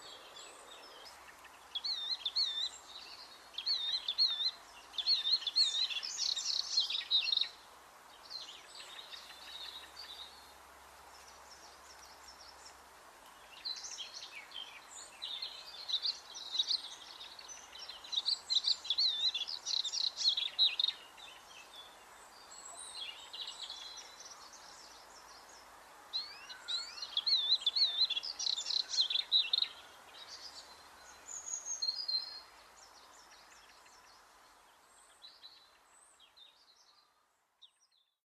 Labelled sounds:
Melodious Warbler (Hippolais polyglotta)